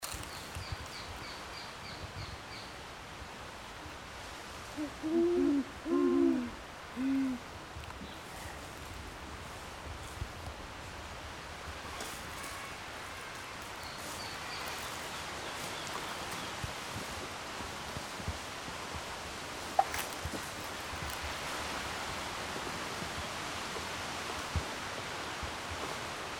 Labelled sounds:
Great Horned Owl (Bubo virginianus)
- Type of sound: song
- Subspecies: nacurutu
- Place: La Verde, Estancia El Cutal, Beni Department, Bolivia
- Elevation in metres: 140
- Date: 2009-09-10 18:00